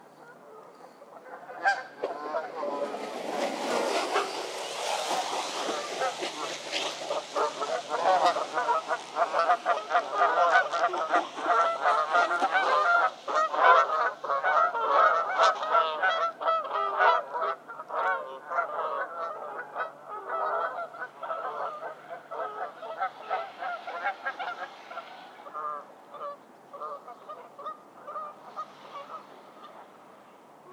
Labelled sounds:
Canada Goose (Branta canadensis)
- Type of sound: flight call
- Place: Umeå stad, Västerbottens län, Sweden
- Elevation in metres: 10
- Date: 2018-08-14 18:00